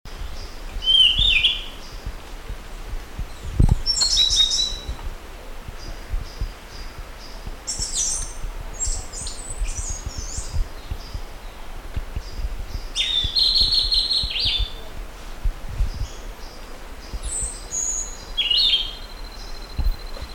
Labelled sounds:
Pale-eyed Thrush (Turdus leucops)
- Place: PNN Alto Guanentá, Reserva Cachalú, Colombia
- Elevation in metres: 1980
- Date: 2001-06-21